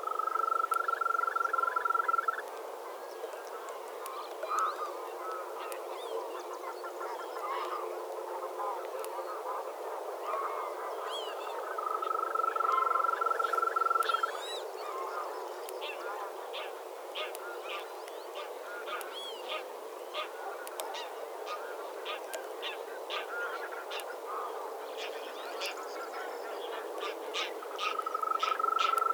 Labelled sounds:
Green Toad (Bufotes viridis)
- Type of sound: advertisement call